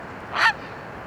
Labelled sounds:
Grey Heron (Ardea cinerea)
- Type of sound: nocturnal flight call
- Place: Cost ar Reun, Ouessant, Finistère, Bretagne, France
- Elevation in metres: 20
- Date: 2019-09-22 02:00